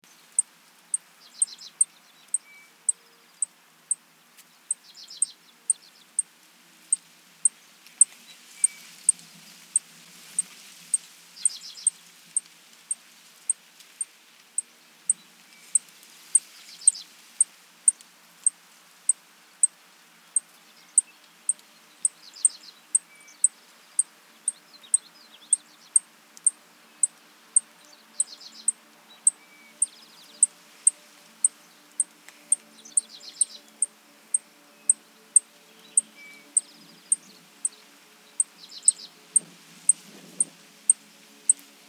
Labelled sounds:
Henslow's Sparrow (Centronyx henslowii)
- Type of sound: alarm call
- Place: Fermilab, DuPage County, Illinois, United States
- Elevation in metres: 220
- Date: 2017-06-25 10:55
- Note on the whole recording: Presumably near a nest, as later both this individual and another hidden in the grasses nearby gave the same calls